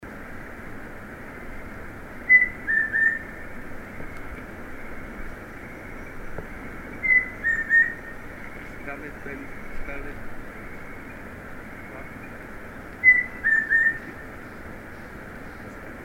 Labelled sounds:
Bay Antpitta (Grallaria capitalis)
- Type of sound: song
- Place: Apalla-Andmarca road, Junín About 4 km from Apalla, Peru
- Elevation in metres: 3200
- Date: 2010-01-08 09:00